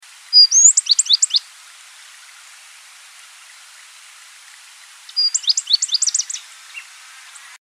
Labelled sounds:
Red-collared Myzomela (Myzomela rosenbergii)
- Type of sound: song
- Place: Baliem Valley, Indonesia
- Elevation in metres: 3400
- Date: 2009-07-28